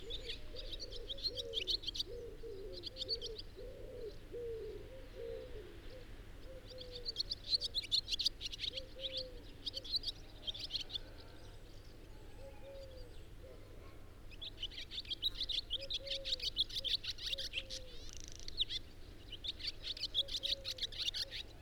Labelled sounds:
Barn Swallow (Hirundo rustica)
- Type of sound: call, song
- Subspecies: rustica
- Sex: male
- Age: adult
- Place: Ryedale District (near Helperthorpe), North Yorkshire, England, United Kingdom
- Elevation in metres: 80
- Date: 2020-08-02 08:04
- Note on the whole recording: Barn swallow song ... dpa 4060s in parabolic to MixPre3 ... not edited ... background noise